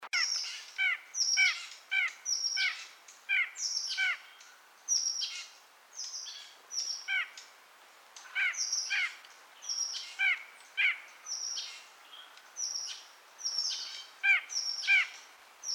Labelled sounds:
White-breasted Nuthatch (Sitta carolinensis)
- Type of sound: call
- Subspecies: aculeata
- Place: Santa Ana River Valley, San Bernardino Mountains, United States
- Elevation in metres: 1600
- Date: 1998-06-16 16:00
- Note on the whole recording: in response to N Pygmy-Owl/fuss recordings